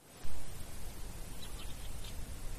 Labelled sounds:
Fieldfare (Turdus pilaris)
- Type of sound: nocturnal flight call
- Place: Abay, Spain
- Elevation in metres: 800
- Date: 2023-03-01 23:00
- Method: in the hand